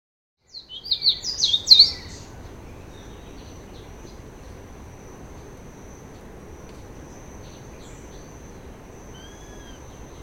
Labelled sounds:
Mangrove Warbler (Setophaga petechia)
- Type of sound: song
- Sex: male
- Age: adult
- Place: Sisal, Hunucmá, Yucatán, Mexico
- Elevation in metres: 0
- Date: 2019-12-31 08:00
- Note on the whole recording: Recorder microphone parabolic Ornitronik 23" and Zoom F4